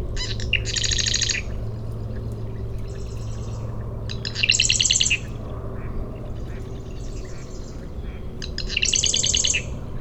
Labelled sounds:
Marsh Wren (Cistothorus palustris)